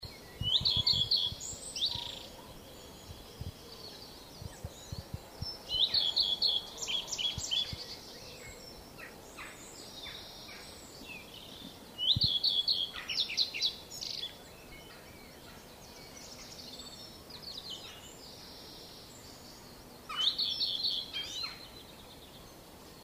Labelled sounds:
Common Redstart (Phoenicurus phoenicurus)
- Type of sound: song
- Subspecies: phoenicurus
- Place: Beacon Hill, Northumberland, United Kingdom
- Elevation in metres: 186
- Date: 2011-04-20 10:00